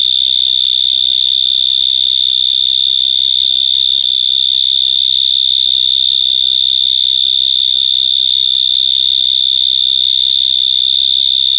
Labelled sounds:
Vineyard Mole-cricket (Gryllotalpa vineae)
- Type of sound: calling song